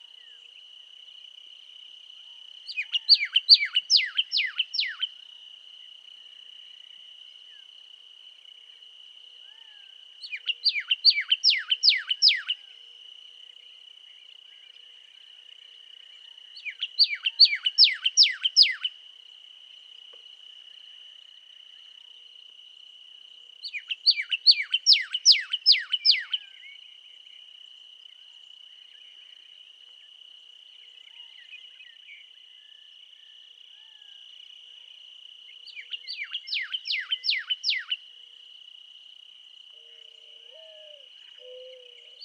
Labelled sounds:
Pyrrhuloxia (Cardinalis sinuatus)
- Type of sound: song